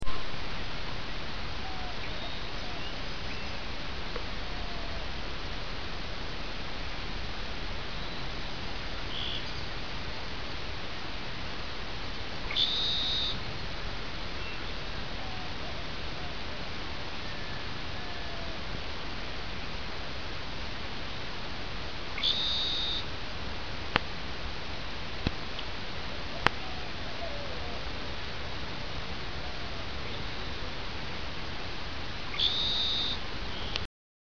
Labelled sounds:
Red-winged Blackbird (Agelaius phoeniceus)
- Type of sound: call
- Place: Cosiguina Sur, Chinandega, Nicaragua
- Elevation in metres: 20
- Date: 2011-05-11